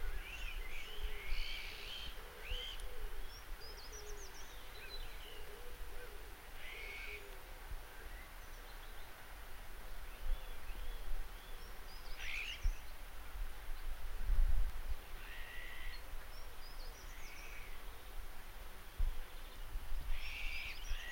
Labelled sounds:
Iberian Magpie (Cyanopica cooki)